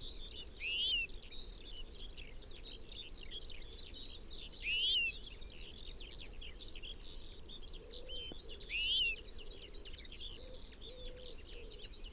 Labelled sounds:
European Goldfinch (Carduelis carduelis)